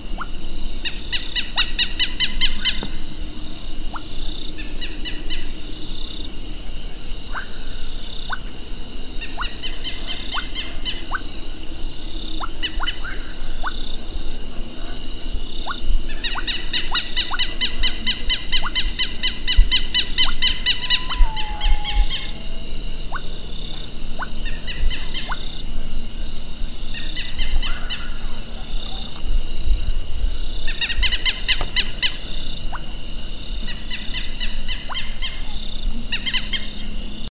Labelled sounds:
Pauraque (Nyctidromus albicollis)
- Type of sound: song